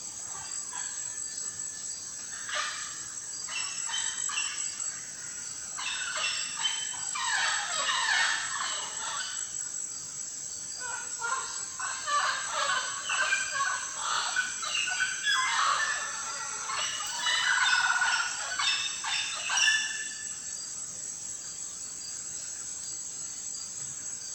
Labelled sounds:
Southern Mealy Amazon (Amazona farinosa)
- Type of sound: song